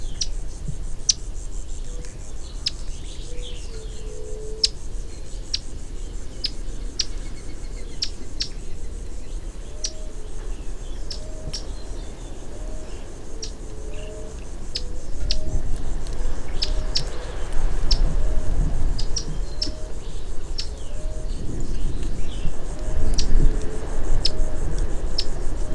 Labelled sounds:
Verdin (Auriparus flaviceps)
- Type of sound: call
- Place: General Bravo, Nuevo León, Mexico
- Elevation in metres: 260
- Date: 2017-07-21 08:30